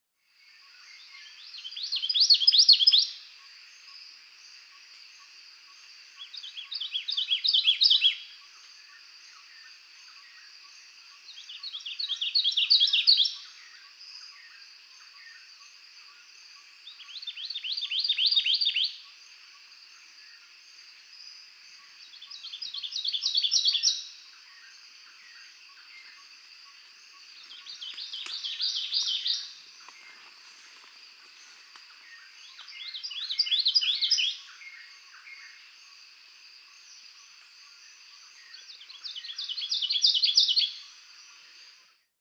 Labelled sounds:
Laura's Woodland Warbler (Phylloscopus laurae)